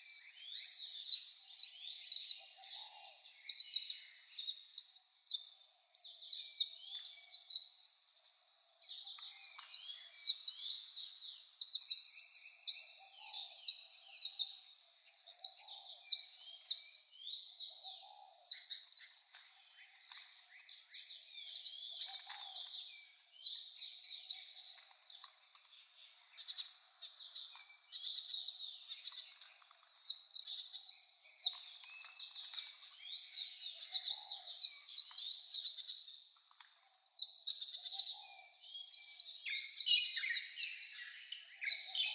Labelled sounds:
Swinhoe's White-eye (Zosterops simplex)
- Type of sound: dawn song